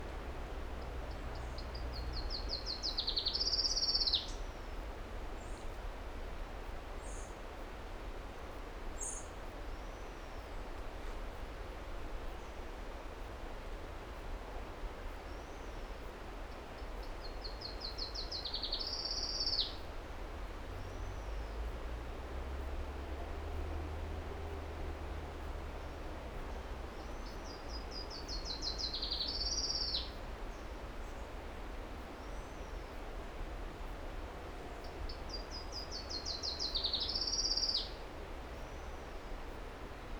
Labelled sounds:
Black-crested Warbler (Myiothlypis nigrocristata)
- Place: Villamaría, Caldas, Colombia
- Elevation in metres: 2900
- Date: 2021-02-17 08:30